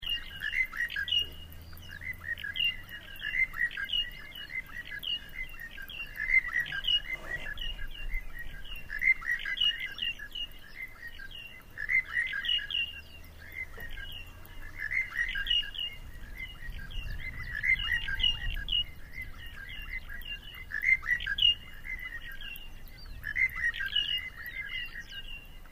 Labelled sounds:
Monotonous Lark (Mirafra passerina)
- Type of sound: song
- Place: Mashatu Game Reserve, Botswana
- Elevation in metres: 588
- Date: 2009-02-15 16:10